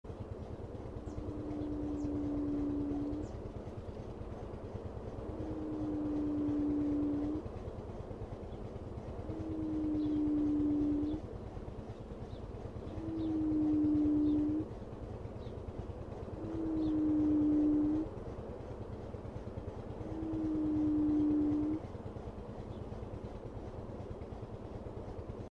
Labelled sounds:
Common Buttonquail (Turnix sylvaticus)
- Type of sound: song
- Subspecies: sylvaticus
- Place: sidi moussa-oualidia, el jadida, marruecos, Morocco
- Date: 2017-06-21